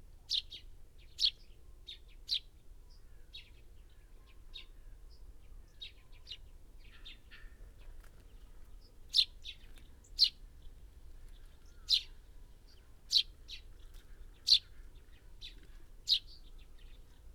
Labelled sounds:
Eurasian Tree Sparrow (Passer montanus)
- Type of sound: call